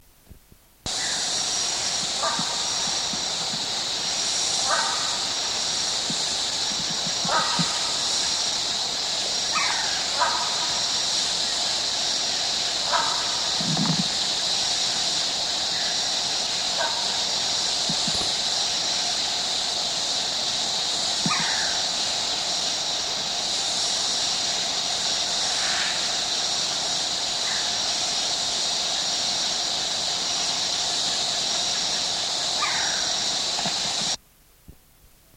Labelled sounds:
Bornean Banded Pitta (Hydrornis schwaneri)
- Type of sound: call
- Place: Sabah; Danum Valley, Malaysia
- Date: 1990-09-04
- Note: Previously published on AVoCet as AV5487. Certainty: slightly less than 100%. ID determined by: not seen [Ed.: very like some XC cuts but different enough to suggest caution]. GPS: rough estimate from Google Earth. Recorded September 3-5, 1990 this part of this tape sounds speeded up